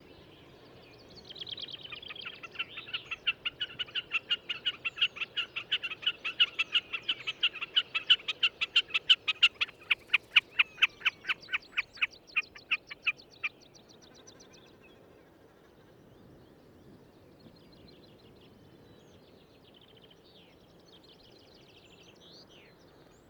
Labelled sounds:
Common Snipe (Gallinago gallinago)
- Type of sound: flight call
- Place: Harwood Forest, Northumberland, England, United Kingdom
- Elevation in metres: 280
- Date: 2015-06-04 07:00
- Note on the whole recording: aerial chase calls: chipper & drumming of 4 birds (wind in trees)